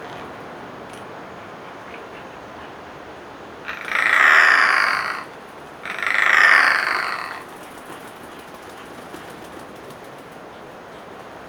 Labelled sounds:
Brown Noddy (Anous stolidus)
- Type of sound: call
- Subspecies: pileatus
- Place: Cousin Island Special Reserve, Seychelles
- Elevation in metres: 20
- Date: 2022-03-03 09:30